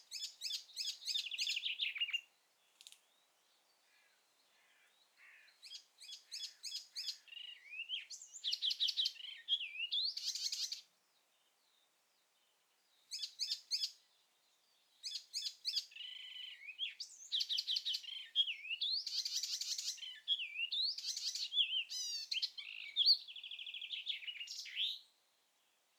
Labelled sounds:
Icterine Warbler (Hippolais icterina)
- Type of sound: song